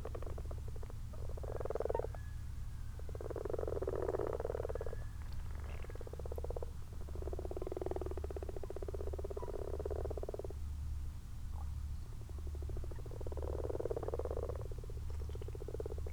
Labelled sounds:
Common Frog (Rana temporaria)
- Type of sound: advertisement call